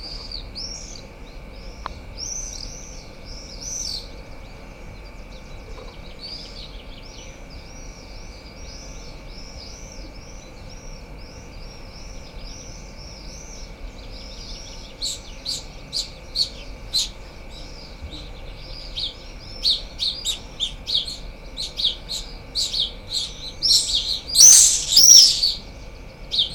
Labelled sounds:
Pallid Swift (Apus pallidus)